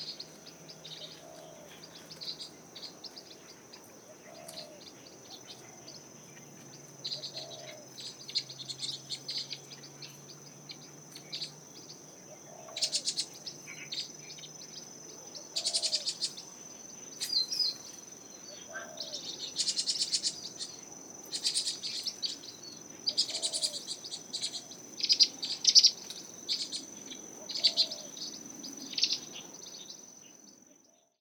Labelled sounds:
Vinous-throated Parrotbill (Sinosuthora webbiana)